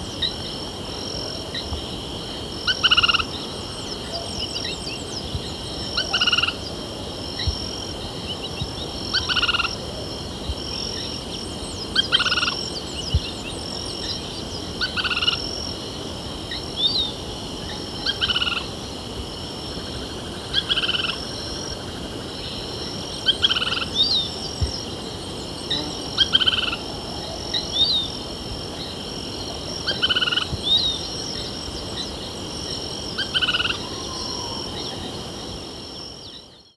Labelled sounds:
Dark-breasted Spinetail (Synallaxis albigularis)
- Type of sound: song